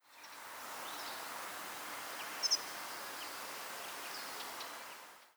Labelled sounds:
Dunnock (Prunella modularis)
- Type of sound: flight call
- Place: Tartu, Tartu City, Tartu maakond, Estonia
- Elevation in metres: 70
- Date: 2022-08-28 06:30
- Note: Hpf